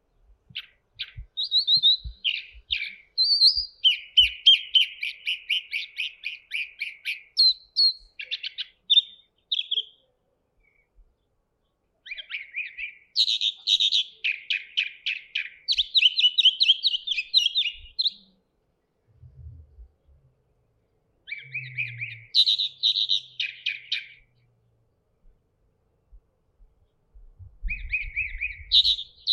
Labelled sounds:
Patagonian Mockingbird (Mimus patagonicus)